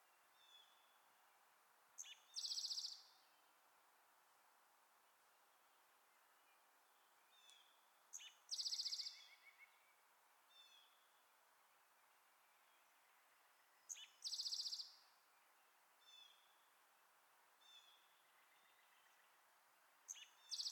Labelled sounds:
Eastern Towhee (Pipilo erythrophthalmus)
- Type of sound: song
- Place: Frick Park (near Pittsburgh), Allegheny County, Pennsylvania, United States
- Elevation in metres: 340
- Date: 2020-05-02 09:00